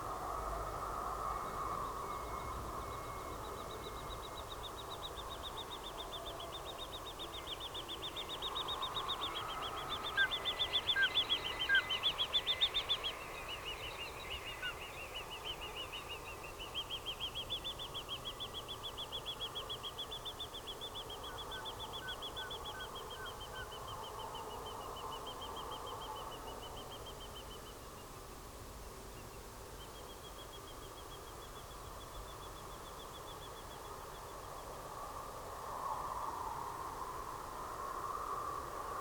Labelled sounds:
Common Scoter (Melanitta nigra)
- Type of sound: nocturnal flight call
- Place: Tjele, Viborg Municipality, Central Denmark Region, Denmark
- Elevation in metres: 10
- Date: 2022-12-06 19:00
- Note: Mostly wingbeats nearby